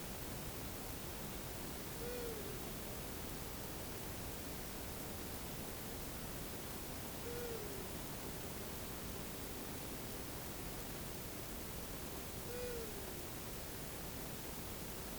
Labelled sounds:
Long-eared Owl (Asio otus)